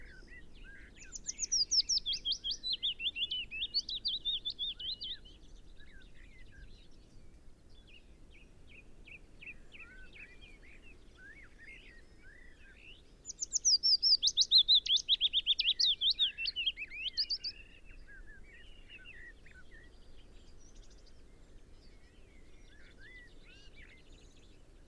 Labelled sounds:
Willow Warbler (Phylloscopus trochilus)
- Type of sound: song
- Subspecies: trochilus
- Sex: male
- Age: adult
- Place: Ryedale District (near Helperthorpe), North Yorkshire, England, United Kingdom
- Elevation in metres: 80
- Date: 2020-06-14 08:31